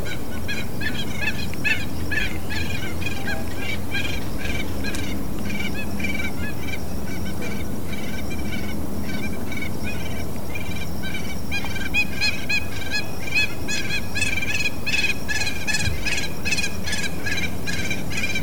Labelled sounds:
Double-striped Thick-knee (Burhinus bistriatus)
- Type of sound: call